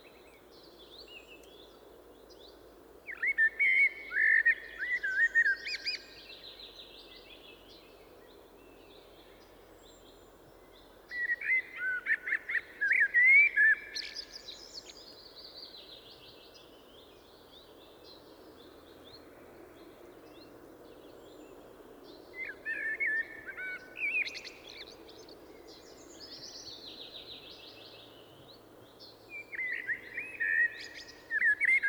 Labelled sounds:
Common Blackbird (Turdus merula)
- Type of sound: song